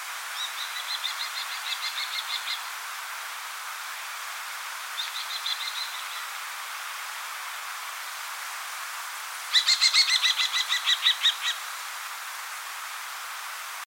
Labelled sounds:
Common Kestrel (Falco tinnunculus)
- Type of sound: call
- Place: Gedser, Kroghage, Denmark
- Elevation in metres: 3
- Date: 2017-11-04 10:23
- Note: Two birds around on of each sex - strangely (or suppose new to me) is that the are copulating and have done it several times over the last last 6-10 weeks - even when two of their young were still around (they however, seem to have migrated). Filtering option 'high pass' used in Audacity. In addition, a volume increase applied